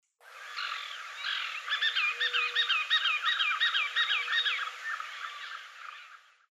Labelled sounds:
White-whiskered Spinetail (Synallaxis candei)
- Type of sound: song
- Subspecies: candei
- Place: Cienaga del Convento (Parque Crocodilia), Vereda El Puerto, Sabanagrande, Atlantico, Colombia
- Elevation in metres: 5
- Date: 2001-05-13 17:00